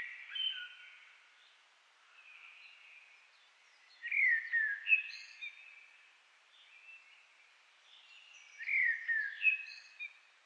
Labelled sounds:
Common Blackbird (Turdus merula)
- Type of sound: song